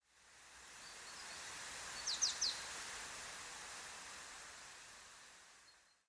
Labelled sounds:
Marsh Tit (Poecile palustris)
- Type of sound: song
- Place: Langgewann, Heidelberg, Baden-Württemberg, DE (49.422, 8.678), Germany
- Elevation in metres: 110
- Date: 2021-11-19 14:07